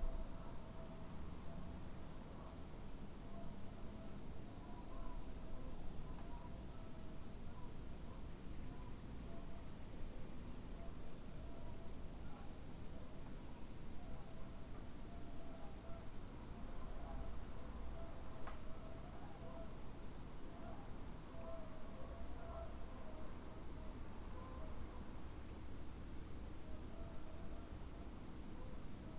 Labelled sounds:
Whooper Swan (Cygnus cygnus)